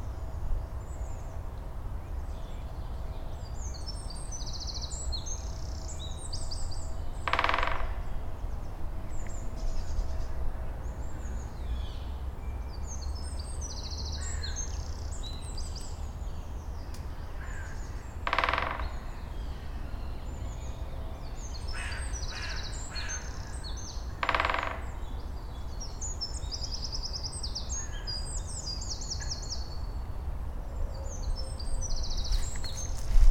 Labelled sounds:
Great Spotted Woodpecker (Dendrocopos major)
- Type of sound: drumming